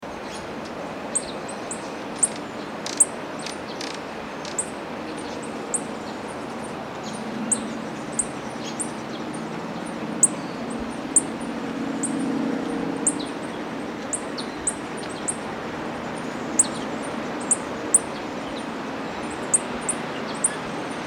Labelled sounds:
Black-and-yellow Phainoptila (Phainoptila melanoxantha)
- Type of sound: call
- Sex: male
- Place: Copey District, Dota, San José, Costa Rica
- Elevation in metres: 2600
- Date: 2019-07-25 08:00